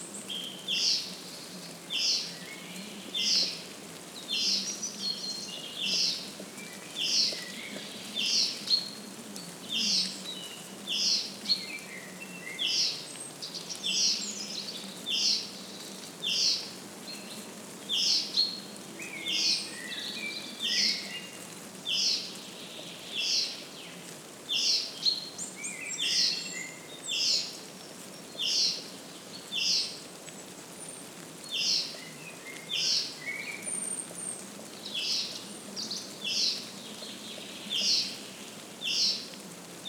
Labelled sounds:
Common Chaffinch (Fringilla coelebs)
- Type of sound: call